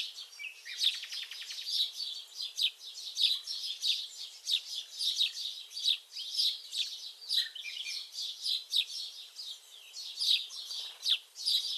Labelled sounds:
House Sparrow (Passer domesticus)